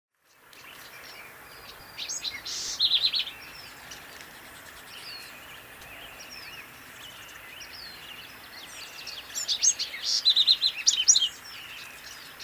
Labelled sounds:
Bewick's Wren (Thryomanes bewickii)
- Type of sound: plastic song
- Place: Rice Canyon, Chula Vista, San Diego County, California, United States
- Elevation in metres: 90
- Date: 2019-06-19 08:35
- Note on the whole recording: not seen, presumed plastic song from immature bird